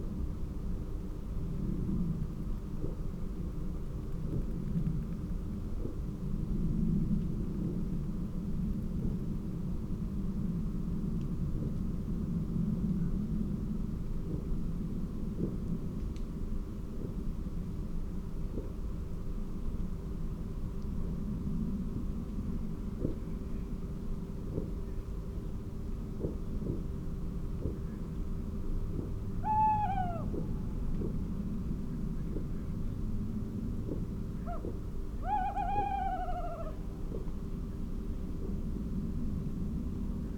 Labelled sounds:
Tawny Owl (Strix aluco)
- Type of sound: call